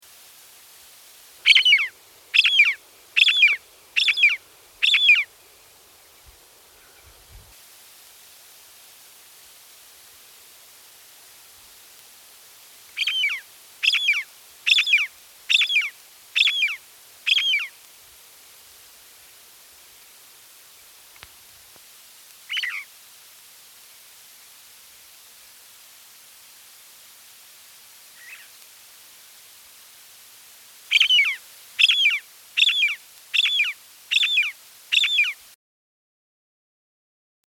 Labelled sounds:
Snow Partridge (Lerwa lerwa)
- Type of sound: song
- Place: Langtang, Nepal